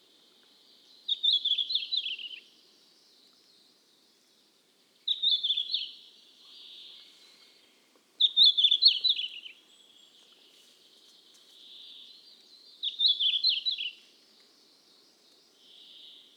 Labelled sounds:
Red-flanked Bluetail (Tarsiger cyanurus)
- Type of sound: song